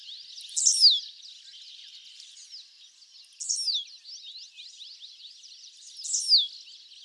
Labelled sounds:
Blue-black Grassquit (Volatinia jacarina)
- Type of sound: song
- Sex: male
- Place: Reyes Etla, Reyes Etla, Oaxaca, Mexico
- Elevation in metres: 1600
- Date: 2021-06-24 07:00